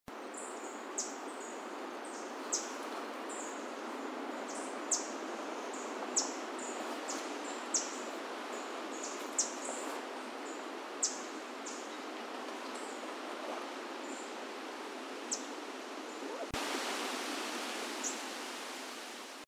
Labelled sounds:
American Redstart (Setophaga ruticilla)
- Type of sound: call
- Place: Rancho Grande, Parque Nacional Henri Pittier, Aragua, Venezuela
- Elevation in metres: 1000
- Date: 2008-01-29 08:55
- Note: Calls from an unseen bird about 12-15m up in mid-story. First 'tchew' calls, then final call is 'tsweet' given in flight